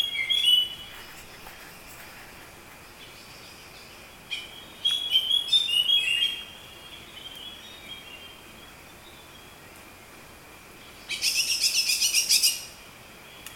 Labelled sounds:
Visayan Bulbul (Hypsipetes guimarasensis)